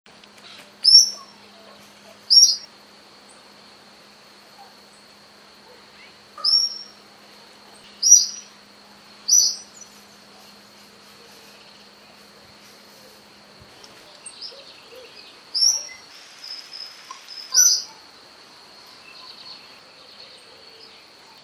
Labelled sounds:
Yellow-olive Flatbill (Tolmomyias sulphurescens)
- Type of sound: song
- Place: Reserva do Setor Sítio de Recreio Caraíbas-Goiânia, Goiás, Brazil
- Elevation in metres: 750
- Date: 2018-10-02 9:15